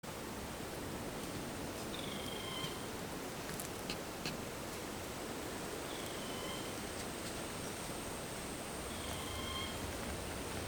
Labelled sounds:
Boat-billed Flycatcher (Megarynchus pitangua)
- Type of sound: call
- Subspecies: mexicanus
- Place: Playa Hermosa, Guanacaste Province, Costa Rica
- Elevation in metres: 30
- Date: 2017-01-22 12:00